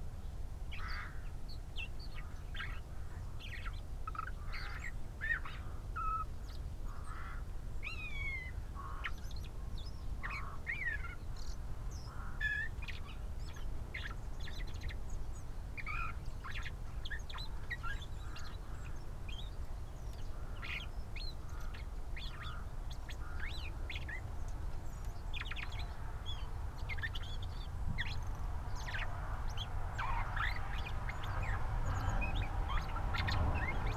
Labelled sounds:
Common Blackbird (Turdus merula)